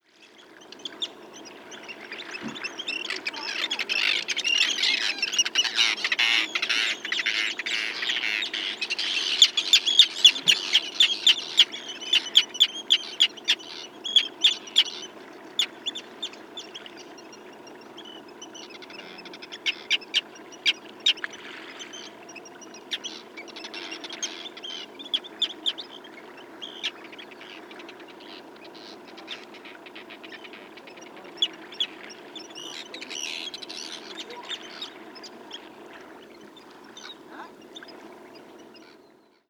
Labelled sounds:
Arctic Tern (Sterna paradisaea)
- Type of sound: alarm call, call, flight call
- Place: Holm, Øksnes, Nordland, Norway
- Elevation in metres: 0
- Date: 2021-06-12 16:15